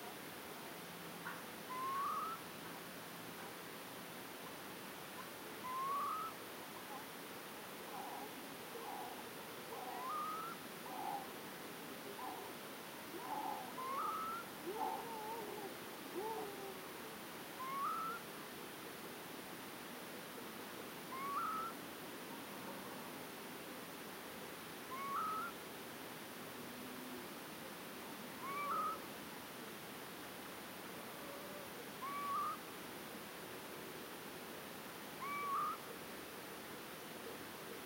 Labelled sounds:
Little Owl (Athene noctua)
- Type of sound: call